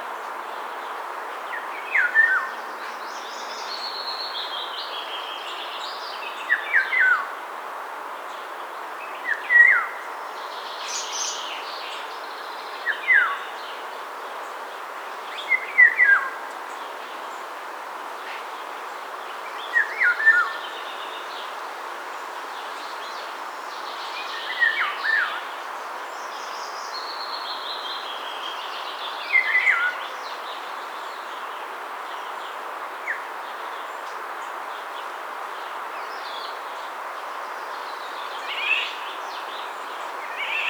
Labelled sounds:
Eurasian Golden Oriole (Oriolus oriolus)